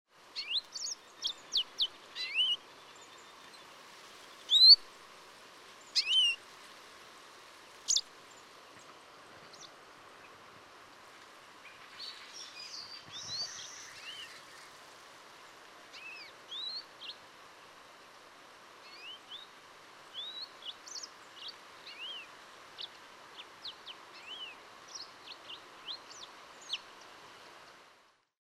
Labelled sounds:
Yellow-fronted Canary (Crithagra mozambica)
- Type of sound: song
- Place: Tujering, Gambia
- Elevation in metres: 20
- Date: 2018-06-19 16:00